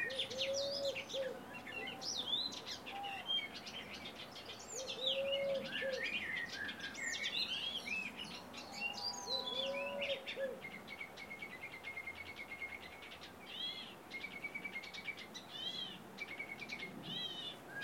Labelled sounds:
Icterine Warbler (Hippolais icterina)
- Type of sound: song